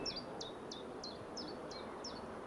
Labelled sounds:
Common Chiffchaff (Phylloscopus collybita)
- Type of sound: song
- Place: Verdun, Meuse, Grand Est, France
- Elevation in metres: 200
- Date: 2019-03-19 08:30